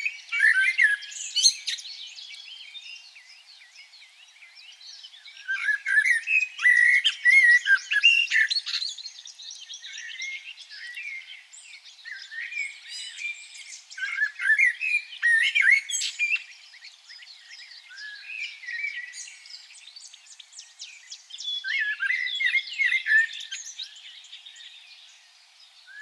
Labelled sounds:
Common Blackbird (Turdus merula)
- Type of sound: song